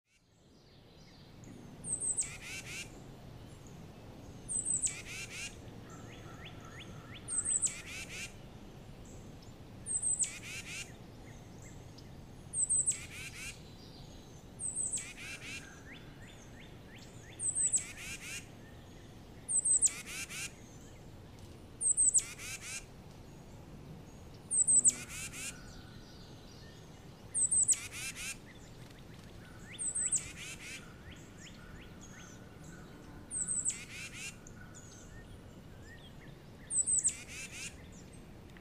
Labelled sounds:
Tufted Titmouse (Baeolophus bicolor)
- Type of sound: call
- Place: Wheeler National Wildlife Refuge, Limestone County, Alabama, United States
- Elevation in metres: 170
- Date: 2017-04-05 09:30